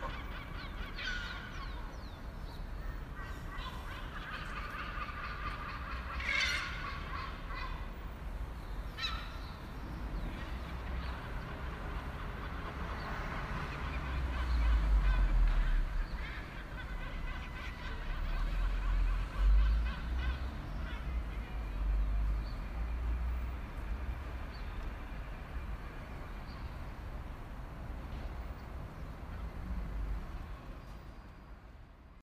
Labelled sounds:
Kelp Gull (Larus dominicanus)